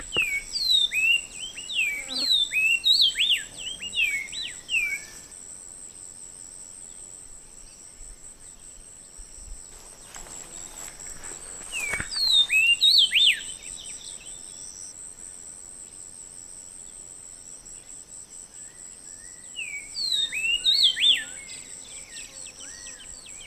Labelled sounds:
Spot-breasted Wren (Pheugopedius maculipectus)
- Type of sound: song
- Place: Near Lamanai Outpost, Orange Walk District, Belize
- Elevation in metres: 10
- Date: 2023-07-16 07:00
- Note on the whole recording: Lamanai Savannah east of Dawson Creek